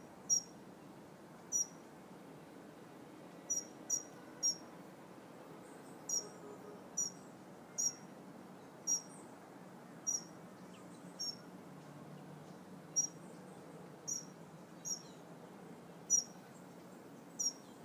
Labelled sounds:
Dunnock (Prunella modularis)
- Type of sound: call